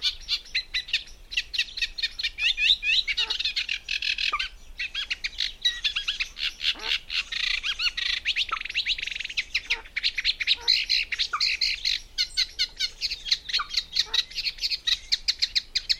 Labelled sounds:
Eurasian Reed Warbler (Acrocephalus scirpaceus)
- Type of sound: song